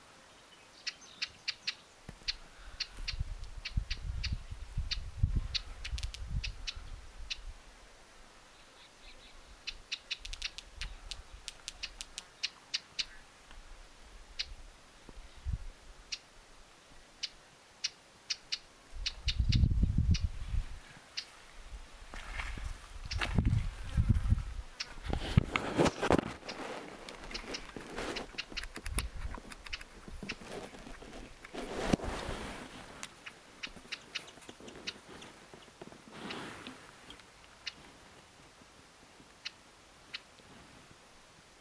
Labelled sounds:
Pririt Batis (Batis pririt)
- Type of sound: call